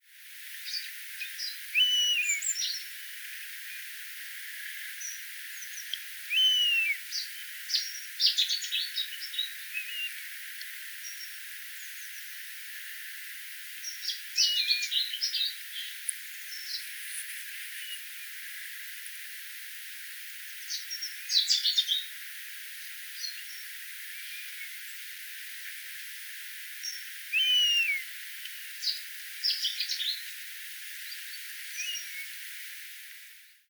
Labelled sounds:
European Honey Buzzard (Pernis apivorus)
- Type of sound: call
- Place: Vijfhoek Diemen, Netherlands
- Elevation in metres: 0
- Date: 2019-08-30 10:00
- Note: Three Honey Buzzards circling in an area where they are not known to breed. Nearest breeding locality is 'het Amsterdamse Bos', at around 13-14 kilometers from observation point